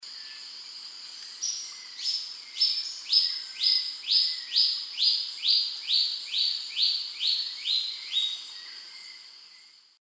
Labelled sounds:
Olivaceous Woodcreeper (Sittasomus griseicapillus)
- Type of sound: song
- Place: Ubatuba, SP. Fazenda Angelim, Brazil
- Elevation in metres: 30
- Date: 2001-09-25 07:59
- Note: Lowland forest